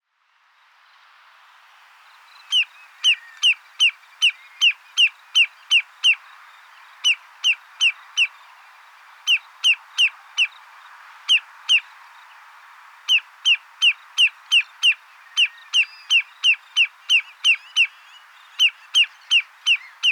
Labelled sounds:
Lesser Yellowlegs (Tringa flavipes)
- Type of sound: alarm call, call
- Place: Humedal Rio Lluta, Chile
- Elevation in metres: 10
- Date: 2020-02-05 07:44
- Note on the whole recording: ZOOM0044_Tr1 - Pitotoy chico.WAV